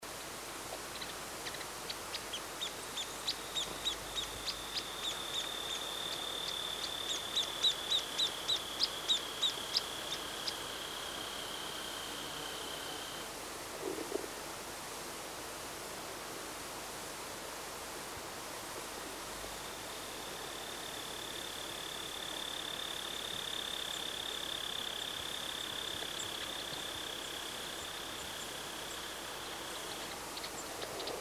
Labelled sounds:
Loja Tapaculo (Scytalopus androstictus)
- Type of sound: song
- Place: Zamora-Chinchipe: Quebrada Calderón, upper Río Isimanchi, Cordillera Las Lagunillas, Ecuador
- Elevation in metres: 3250
- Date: 2004-11-17 8:30
- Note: Tape ref. B 397-401